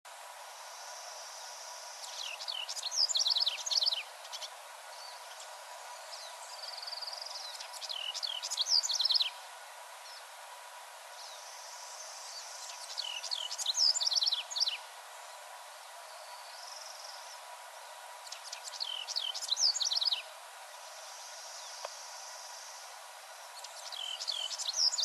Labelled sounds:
House Wren (Troglodytes aedon)
- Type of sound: song
- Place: John Dean PP, North Saanich, British Columbia, Canada
- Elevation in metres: 300
- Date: 2012-05-10 13:00